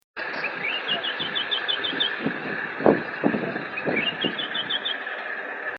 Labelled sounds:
Yellow-throated Longclaw (Macronyx croceus)
- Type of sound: call
- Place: Tanzania Kyaka-Bukoba Road (3), Tanzania
- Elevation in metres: 1152
- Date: 2010-05-30 09:54